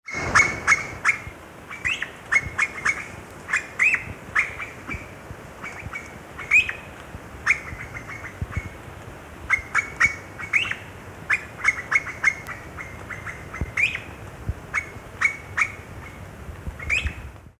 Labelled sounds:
Russet-backed Oropendola (Psarocolius angustifrons)
- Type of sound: call
- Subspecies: atrocastaneus
- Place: Carchi: El Corazón, Reserva Cerro Golondrinas, Ecuador
- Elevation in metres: 2300
- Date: 1996-05-26